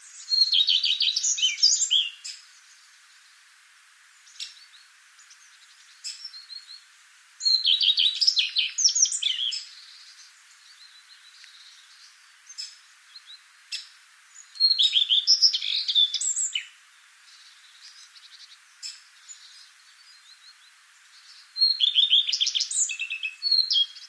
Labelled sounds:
Common Redstart (Phoenicurus phoenicurus)
- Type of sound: Song